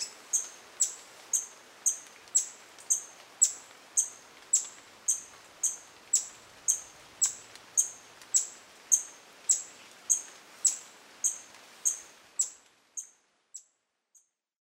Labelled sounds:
Violet Sabrewing (Campylopterus hemileucurus)
- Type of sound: song